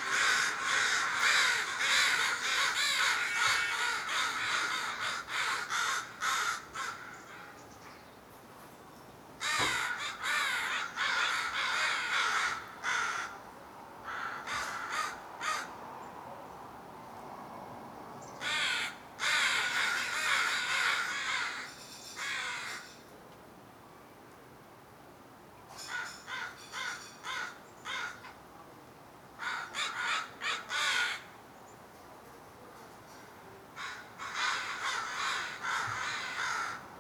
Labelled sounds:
American Crow (Corvus brachyrhynchos)
- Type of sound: call